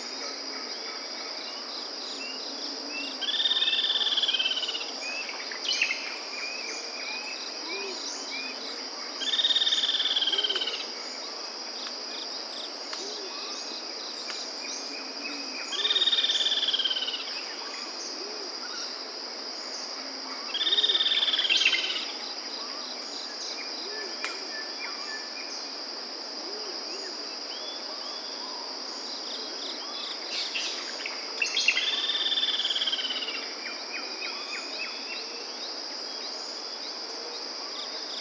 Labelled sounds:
Cinnamon-banded Kingfisher (Todiramphus australasia)
- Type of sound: song